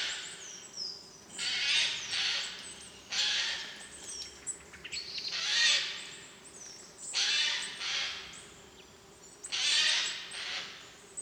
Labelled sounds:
Eurasian Jay (Garrulus glandarius)
- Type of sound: call